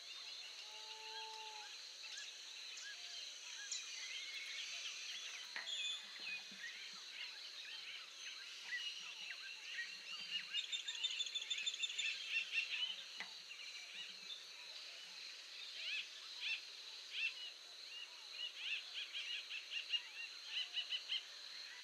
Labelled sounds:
Roadside Hawk (Rupornis magnirostris)
- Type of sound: call